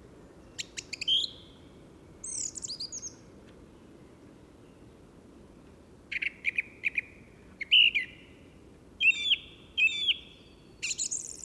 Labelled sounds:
Song Thrush (Turdus philomelos)
- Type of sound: song